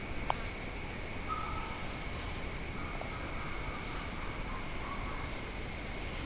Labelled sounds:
Vanuatu Megapode (Megapodius layardi)
- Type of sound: call
- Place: Matantas, Sanma Province, Vanuatu
- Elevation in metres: 40
- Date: 2015-11-01 10:30
- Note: Seen sporadically, mostly flushed and flying away. Forest very dry during El Nino year